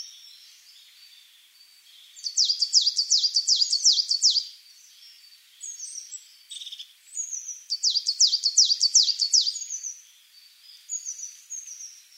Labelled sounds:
Coal Tit (Periparus ater)
- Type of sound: song